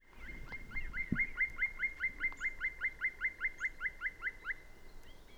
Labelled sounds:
Black Woodpecker (Dryocopus martius)
- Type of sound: song
- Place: Kåddis, Umeå, Västerbottens län, Sweden
- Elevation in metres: 60
- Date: 2018-04-30 07:30